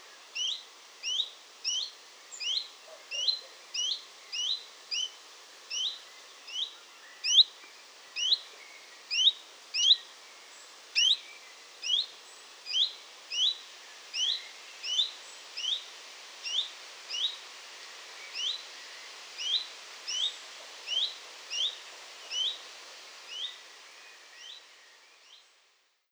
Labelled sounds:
Common Chiffchaff (Phylloscopus collybita)
- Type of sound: call
- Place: Arrondissement de Rouen (near Jumièges), Seine-Maritime, Normandie, Abbaye de Jumièges, France
- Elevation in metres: 10
- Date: 2022-05-20 14:56